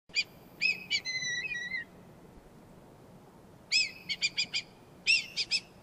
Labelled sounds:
Black Kite (Milvus migrans)
- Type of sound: alarm call
- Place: Dahme-Spreewald (near Königs Wusterhausen), Brandenburg, Germany
- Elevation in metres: 50
- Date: 2018-07-07 04:39